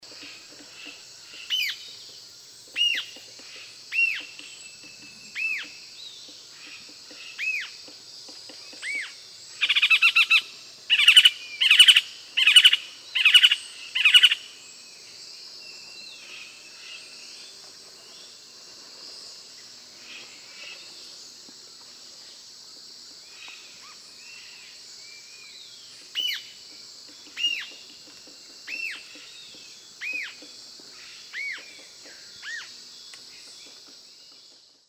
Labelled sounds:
Paradise Jacamar (Galbula dea)
- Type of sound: song
- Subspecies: amazonum
- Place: Borba, Amazonas, Brazil
- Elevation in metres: 30
- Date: 2004-08-14 07:21